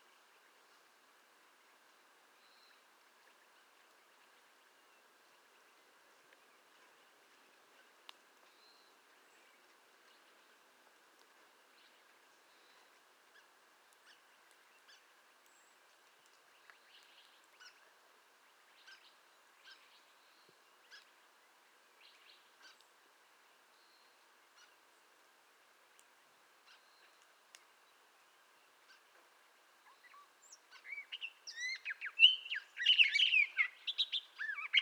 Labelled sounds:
Curve-billed Thrasher (Toxostoma curvirostre)